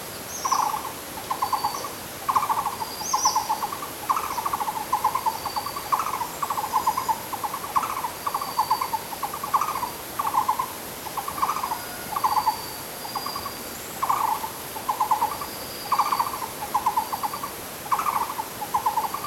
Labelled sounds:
Taiwan Barbet (Psilopogon nuchalis)
- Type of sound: song
- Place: Xitou Education Area, Lugu Township, Nantou County, Taiwan Province, Taiwan
- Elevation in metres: 1100
- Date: 1983-04-01 12:45
- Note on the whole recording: Two in treetops of old broadleaf forest on steep slope above the village